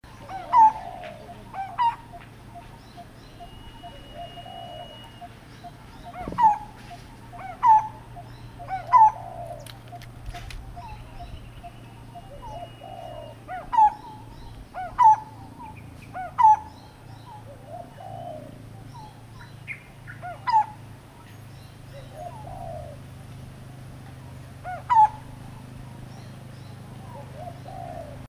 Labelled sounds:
Lineated Barbet (Psilopogon lineatus)
- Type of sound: call
- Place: ตำบล บางม่วง, อำเภอ ตะกั่วป่า, พังงา, Thailand
- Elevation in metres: 10
- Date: 2019-02-23 17:33
- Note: Bisyllabic call